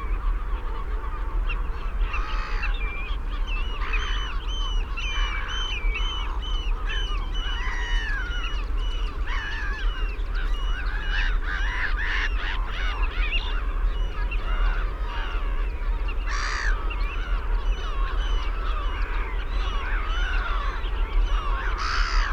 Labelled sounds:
Black-headed Gull (Chroicocephalus ridibundus)
- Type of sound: call